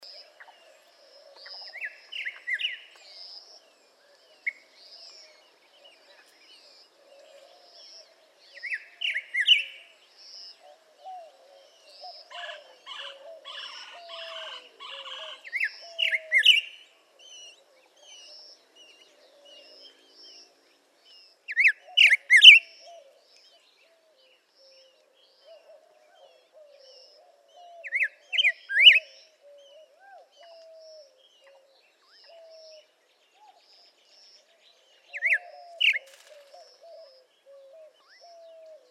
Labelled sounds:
Yellow Grosbeak (Pheucticus chrysopeplus)
- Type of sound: song
- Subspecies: dilutus
- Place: Parque La Colorada, Álamos, Sonora, Mexico
- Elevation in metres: 400
- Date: 2018-07-19 19:10
- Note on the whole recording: individual no 2, different from any recorded before; singing from a high, exposed perch at sunset